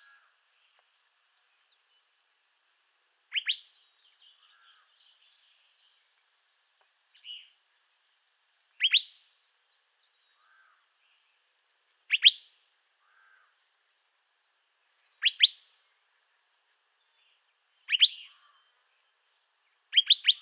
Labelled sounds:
Curve-billed Thrasher (Toxostoma curvirostre)
- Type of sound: call